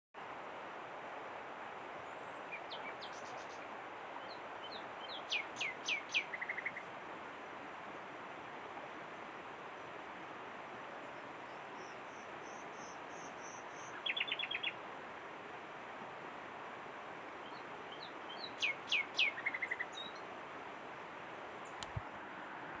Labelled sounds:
Common Nightingale (Luscinia megarhynchos)
- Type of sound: call, song
- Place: Osoit, oloitoktok, Kenya
- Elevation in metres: 1400
- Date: 2020-02-03 10:49